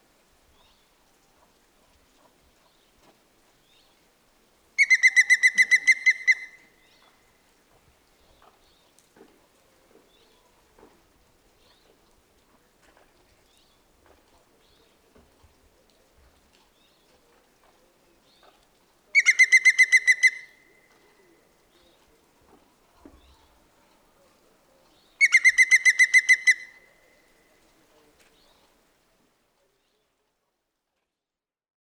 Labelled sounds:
Levaillant's Woodpecker (Picus vaillantii)
- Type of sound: song